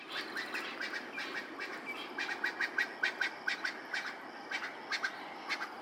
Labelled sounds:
Natal Spurfowl (Pternistis natalensis)
- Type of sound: call
- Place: Bizana, Transkei District, Eastern Cape, South Africa
- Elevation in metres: 30
- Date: 2018-03-25 07:00
- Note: Bird seen coming out of thick bushes near the coastal forest in the early morning in Autumn